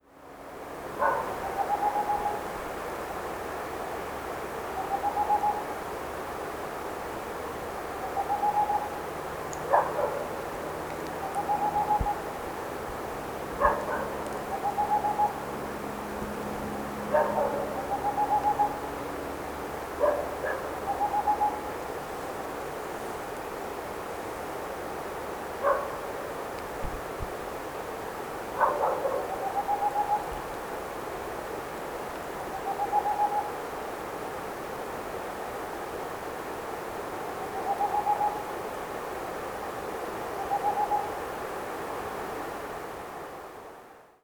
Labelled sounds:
Boreal Owl (Aegolius funereus)
- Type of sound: call, song
- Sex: male
- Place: Gmina Cisna (near Przysłup), leski, Województwo podkarpackie, Poland
- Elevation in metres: 650
- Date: 2017-04-08 22:30
- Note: Typical song of male Bird far away from microphone; only noise reduction and amplification